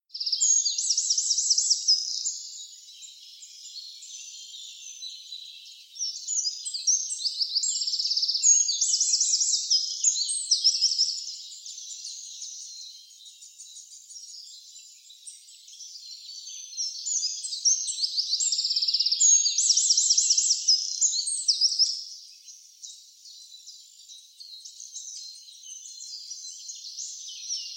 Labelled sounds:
Eurasian Wren (Troglodytes troglodytes)
- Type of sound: song
- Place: Klakar, Općina Klakar, Brodsko-posavska županija, Croatia
- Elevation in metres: 90
- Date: 2021-06-04 09:00
- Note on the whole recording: broadleaf oak and ash forest, HPF